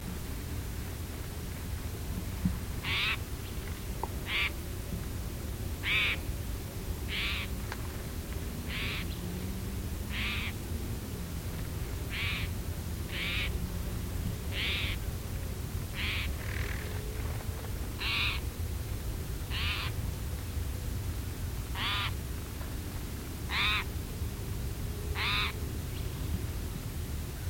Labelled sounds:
Spotted Towhee (Pipilo maculatus)
- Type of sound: call
- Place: Glendora Ridge Road mile7.85, San Gabriel Mountains, Los Angeles County, California, United States
- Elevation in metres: 1300
- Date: 2016-06-05 20:14
- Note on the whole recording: Recorded 14 minutes after sunset in dense chaparral on a south-facing slope. Equipment: Sony PCM-M10 recorder, Sennheiser ME62 microphone, and a Telinga 22 inch parabola. Modifications to the file: none